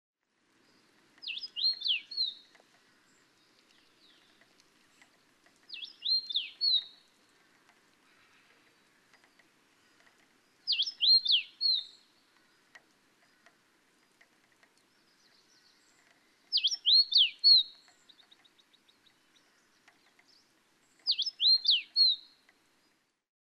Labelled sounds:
Common Rosefinch (Carpodacus erythrinus)
- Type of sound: song
- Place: Bei Zha Forest Reserve, Nangqian, Qinghai, China
- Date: 2019-07-14 09:00